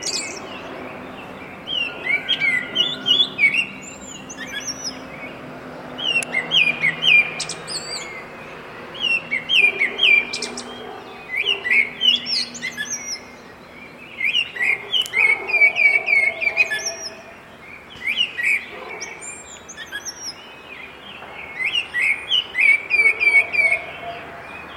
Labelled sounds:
Great Thrush (Turdus fuscater)
- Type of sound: song